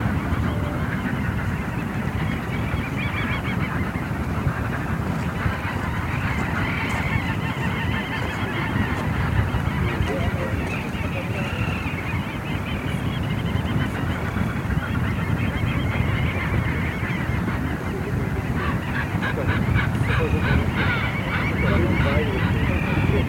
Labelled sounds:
Little Auk (Alle alle)
- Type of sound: song
- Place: Puppebu, Jan Mayen, Norway
- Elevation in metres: 60
- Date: 2022-06-03 10:00